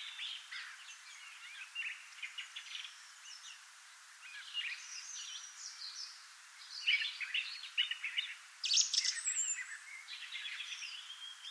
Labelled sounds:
Song Thrush (Turdus philomelos)
- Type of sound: song